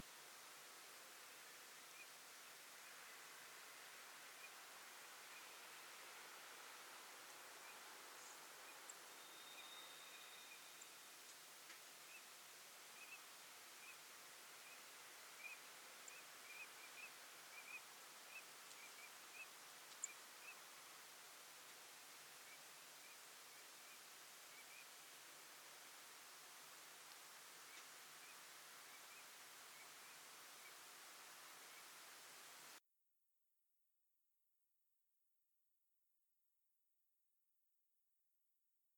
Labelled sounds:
Eurasian Teal (Anas crecca)
- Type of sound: nocturnal flight call
- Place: Solsonès (near Solsona), Lleida, Catalunya, Spain
- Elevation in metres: 700
- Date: 2022-03-11 01:00